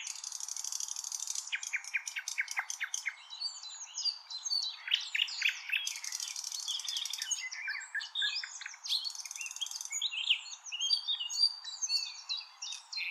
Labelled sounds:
Thrush Nightingale (Luscinia luscinia)
- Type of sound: song